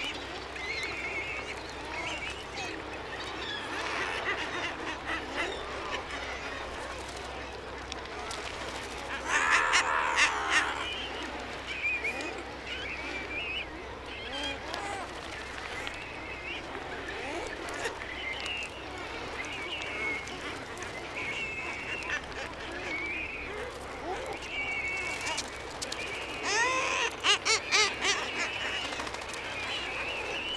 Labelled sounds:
Common Murre (Uria aalge)